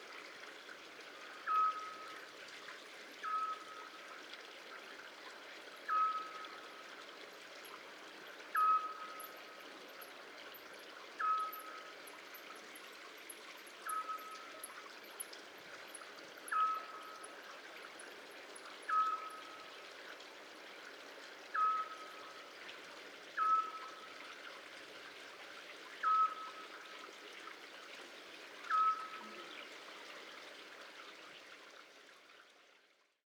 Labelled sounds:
Eurasian Scops Owl (Otus scops)
- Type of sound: song